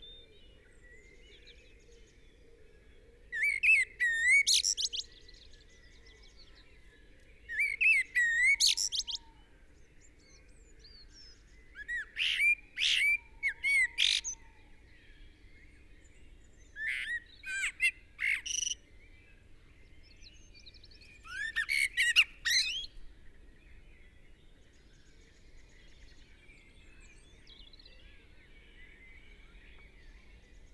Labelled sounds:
Common Blackbird (Turdus merula)
- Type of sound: song